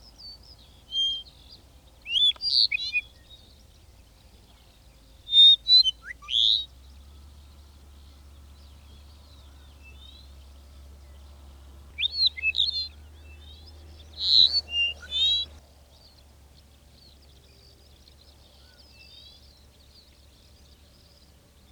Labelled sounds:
Dupont's Lark (Chersophilus duponti)
- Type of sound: song
- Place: Urrea de Jalón, Zaragoza, Aragón, Spain
- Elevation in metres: 300
- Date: 2015-04-12 07:00